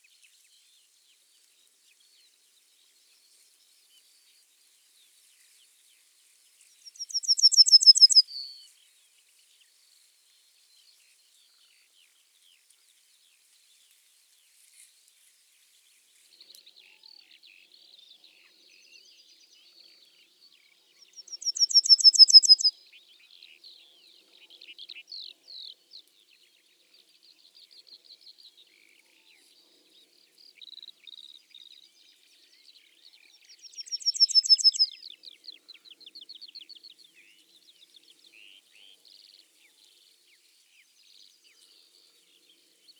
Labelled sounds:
Yellowhammer (Emberiza citrinella)
- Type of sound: song